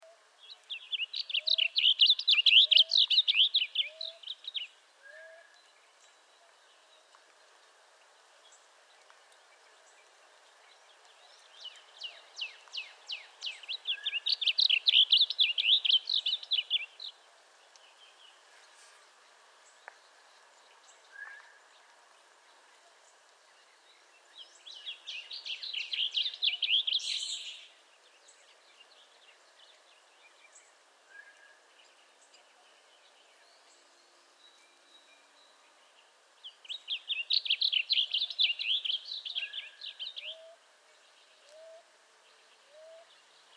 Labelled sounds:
Blue Grosbeak (Passerina caerulea)
- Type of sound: song
- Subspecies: interfusa
- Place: Alamos, Sonora, Mexico
- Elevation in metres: 300
- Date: 2019-07-25 17:41